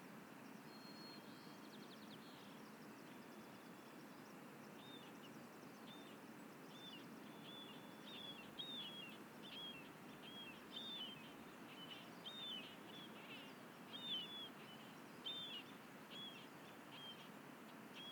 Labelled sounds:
Marbled Murrelet (Brachyramphus marmoratus)